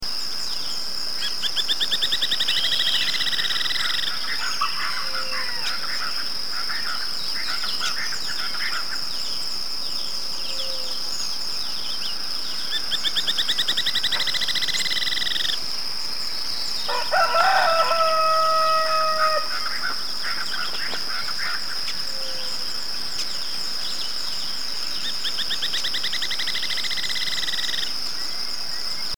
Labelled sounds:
Cinereous-breasted Spinetail (Synallaxis hypospodia)
- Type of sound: song
- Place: Bonito, state of Pernambuco, Brazil
- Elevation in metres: 440
- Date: 2004-04-04 11:30
- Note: Open area, in the grass, close to an atlantic forest fragment